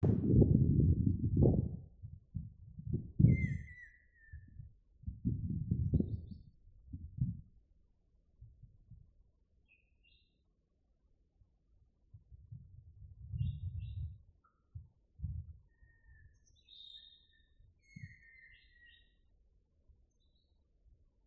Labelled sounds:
Stork-billed Kingfisher (Pelargopsis capensis)
- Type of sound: call
- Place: Karnataka, India
- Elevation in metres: 22
- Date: 2018-07-22 11:00